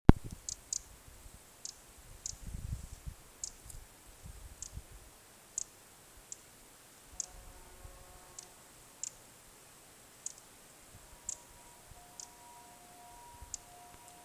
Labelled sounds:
Yellow-bellied Bush Warbler (Horornis acanthizoides)
- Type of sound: call
- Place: Alishan Township, Chiayi County, Taiwan
- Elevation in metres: 2200
- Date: 2013-03-12 12:12